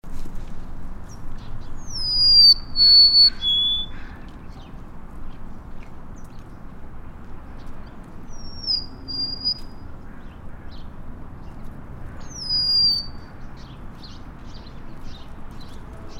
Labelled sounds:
Golden-crowned Sparrow (Zonotrichia atricapilla)
- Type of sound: individuals
- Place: Dunn Ave, Victoria, Vancouver Island, BC call, song, song and calls, including calls given in chase between, Canada
- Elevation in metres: 3
- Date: 2012-10-05 18:17